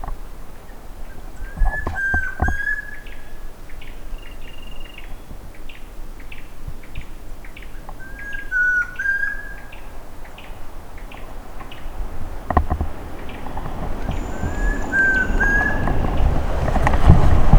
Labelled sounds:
Chestnut-crowned Antpitta (Grallaria ruficapilla)
- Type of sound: song